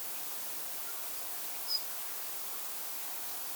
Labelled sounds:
Ortolan Bunting (Emberiza hortulana)
- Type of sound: flight call, nocturnal flight call
- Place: Arnhem, Arnhem, Gelderland, Netherlands
- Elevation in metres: 10
- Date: 2019-09-09 04:18
- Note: This is not the classic ''tew'' call but the variable "tsrp" call